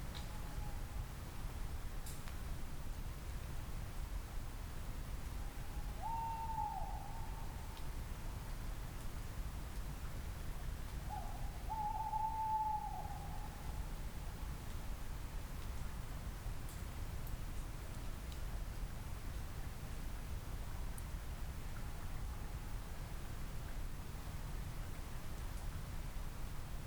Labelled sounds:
Tawny Owl (Strix aluco)
- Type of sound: song